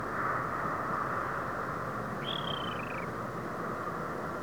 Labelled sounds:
Water Rail (Rallus aquaticus)
- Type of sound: nocturnal flight call
- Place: Hachmühlen, Niedersachsen, Germany
- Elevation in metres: 110
- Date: 2021-03-16 04:32